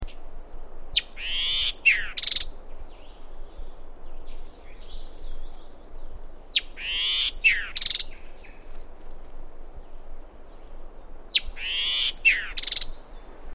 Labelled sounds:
Thick-billed Vireo (Vireo crassirostris)
- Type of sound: song
- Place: Andros, Bahamas
- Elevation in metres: 10
- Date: 2010-04-25 07:40